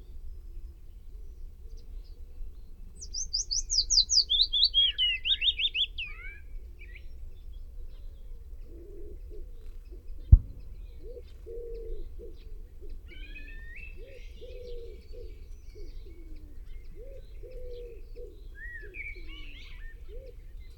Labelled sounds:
Willow Warbler (Phylloscopus trochilus)
- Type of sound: song